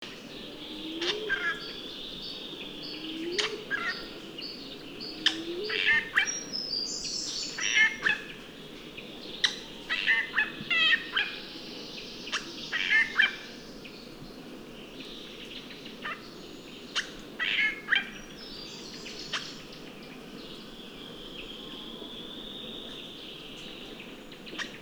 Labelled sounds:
Crested Drongo (Dicrurus forficatus)
- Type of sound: song
- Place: Moramanga, Toamasina, Madagascar
- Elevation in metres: 950
- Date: 2010-11-18 08:30
- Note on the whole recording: Duo with one other speciée no determiné